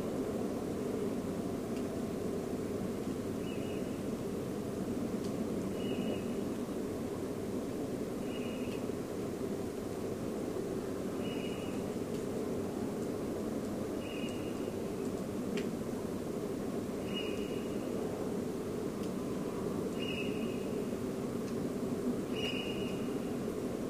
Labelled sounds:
Eurasian Oystercatcher (Haematopus ostralegus)
- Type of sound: call